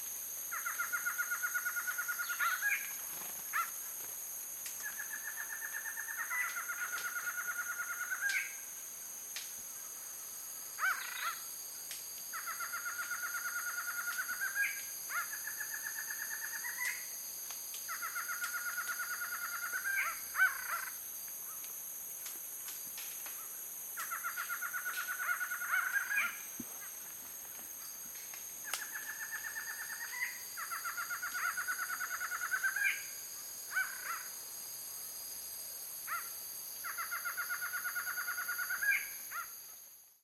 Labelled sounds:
Black-crowned Antshrike (Thamnophilus atrinucha)
- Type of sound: song